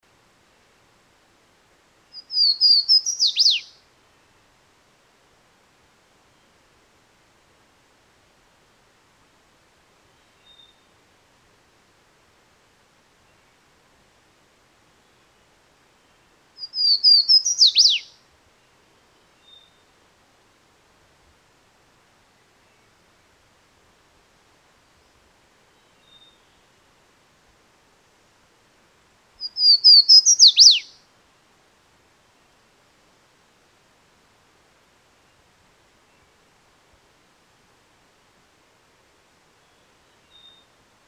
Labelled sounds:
Swainson's Warbler (Limnothlypis swainsonii)
- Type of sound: song
- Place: Mill Creek, Fayette Co., West Virginia, United States
- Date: 2010-05-05 10:30
- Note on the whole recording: from the population that lives in rhodedendron dominated habitats